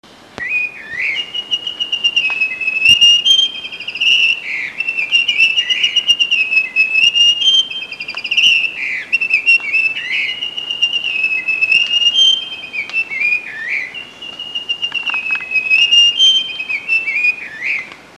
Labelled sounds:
Russet-crowned Warbler (Myiothlypis coronata)
- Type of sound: duet, song
- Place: Huiquilla (ACP) - Amazonas, Peru
- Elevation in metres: 2500